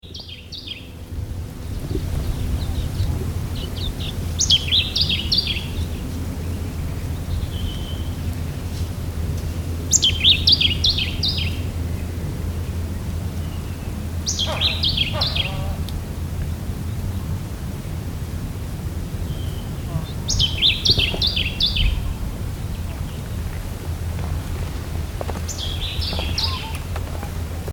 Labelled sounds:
Lemon-bellied Flyrobin (Microeca flavigaster)
- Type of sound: song
- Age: adult
- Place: End of the Mangrove Boardwalk (near East Point), City of Darwin, Northern Territory, Australia
- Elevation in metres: 10
- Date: 2023-08-18 11:30
- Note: Recorded in the mangroves; the species was seen but not at the time of recording. There is an interesting loud croak about half way through this recording if anyone can identify it